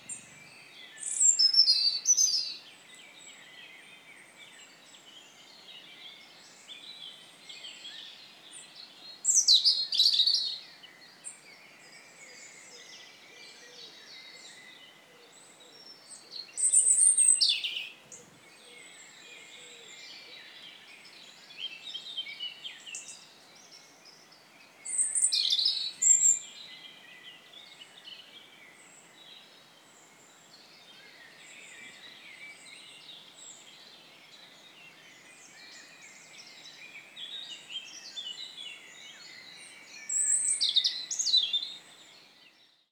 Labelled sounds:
European Robin (Erithacus rubecula)